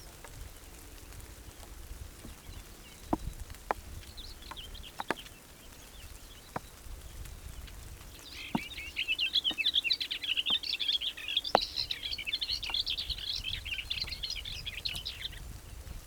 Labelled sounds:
Booted Warbler (Iduna caligata)
- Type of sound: song